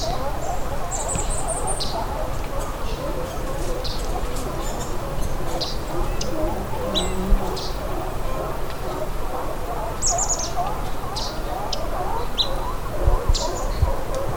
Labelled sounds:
Hammond's Flycatcher (Empidonax hammondii)
- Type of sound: call